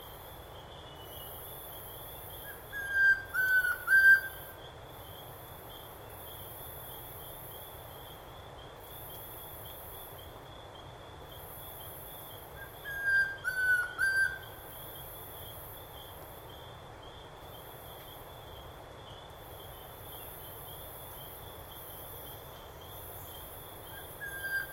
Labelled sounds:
Chestnut-crowned Antpitta (Grallaria ruficapilla)
- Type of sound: song
- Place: Otun Quimbaya, Pereira, Risaralda, Colombia
- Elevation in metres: 1946
- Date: 2011-02-14 09:33
- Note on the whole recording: After playback. Distance to mic. 8m, seen singing from 0.25m off ground